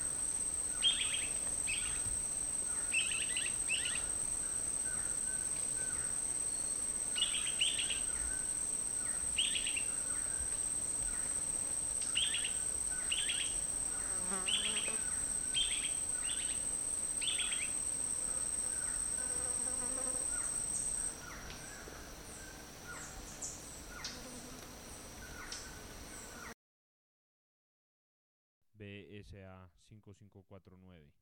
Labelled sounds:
Yellow-throated Flycatcher (Conopias parvus)